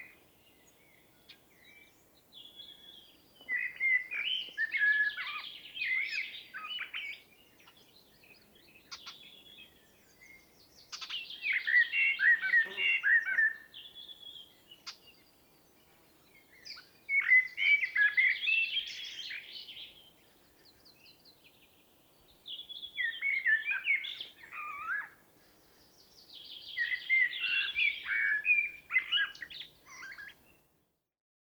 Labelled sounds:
Common Blackbird (Turdus merula)
- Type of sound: song